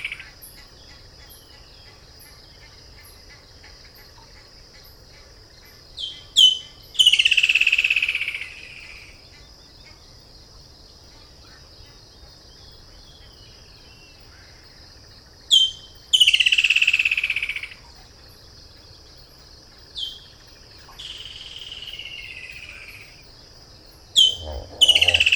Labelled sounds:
Woodland Kingfisher (Halcyon senegalensis)
- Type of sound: song